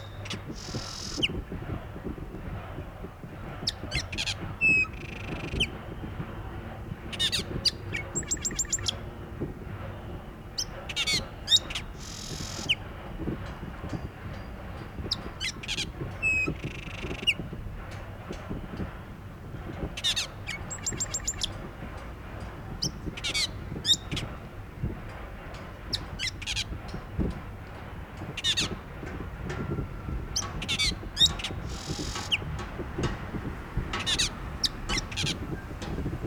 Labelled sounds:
Austral Blackbird (Curaeus curaeus)
- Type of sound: song